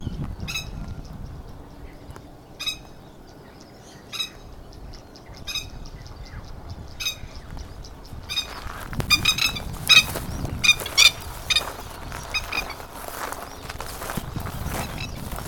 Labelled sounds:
Masked Lapwing (Vanellus miles)
- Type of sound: call
- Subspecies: miles
- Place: Broome South Wastewater Treatment Plant (near Minyirr), Shire of Broome, Western Australia, Australia
- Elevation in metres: 20
- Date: 2022-04-21 15:30